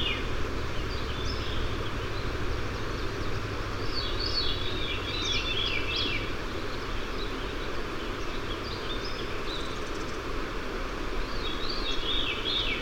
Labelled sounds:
Veery (Catharus fuscescens)